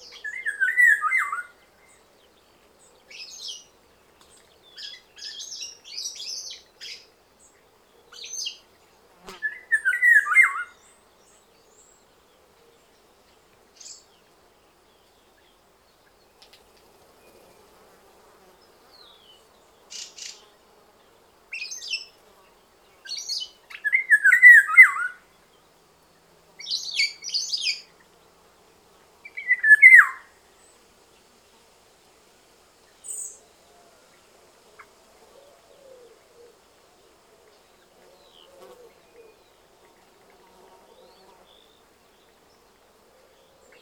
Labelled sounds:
Eurasian Golden Oriole (Oriolus oriolus)